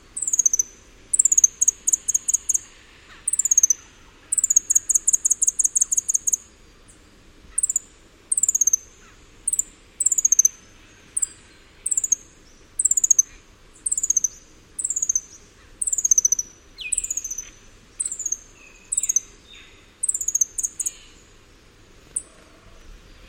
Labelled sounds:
Red Fody (Foudia madagascariensis)
- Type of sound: song